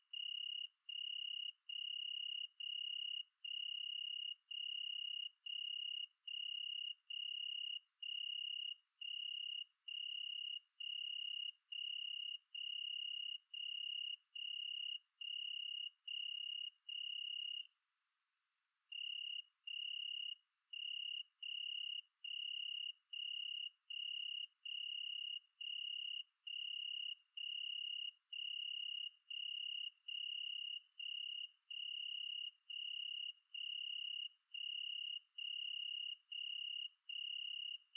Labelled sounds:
Tree Cricket (Oecanthus pellucens)
- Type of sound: calling song
- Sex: male
- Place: Oder-Spree (near Spreenhagen), Brandenburg, Germany
- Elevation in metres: 40
- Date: 2023-08-20 05:14